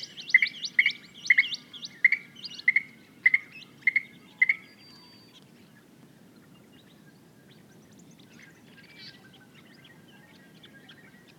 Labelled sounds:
Singing Honeyeater (Gavicalis virescens)